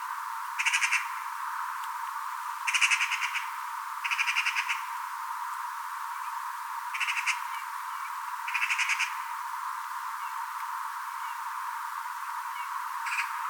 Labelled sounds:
Eurasian Magpie (Pica pica)